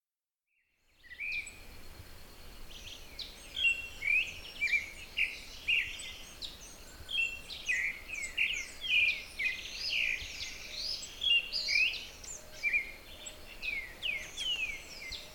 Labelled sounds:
Creamy-bellied Thrush (Turdus amaurochalinus)
- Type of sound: song
- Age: adult
- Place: Parque Natural Augusto Rushi, São José dos Campos, SP, Brazil
- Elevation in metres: 750
- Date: 2011-09-24 06:30
- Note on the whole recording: Gravado em um fragmento de floresta atlântica com uma área total de 650 hec